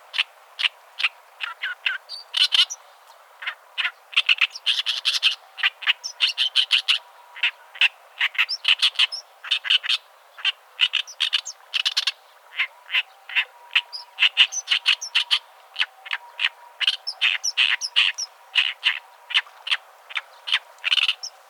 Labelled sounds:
Oriental Reed Warbler (Acrocephalus orientalis)
- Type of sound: song